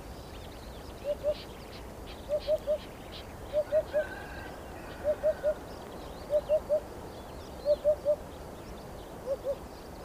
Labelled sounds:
Eurasian Hoopoe (Upupa epops)
- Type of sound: song